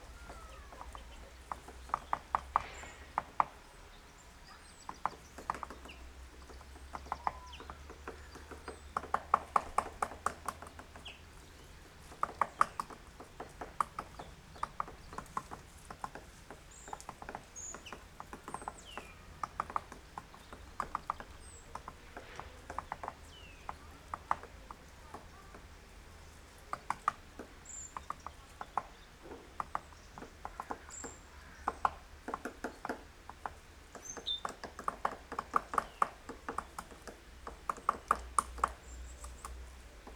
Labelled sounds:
Great Spotted Woodpecker (Dendrocopos major)
- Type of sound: call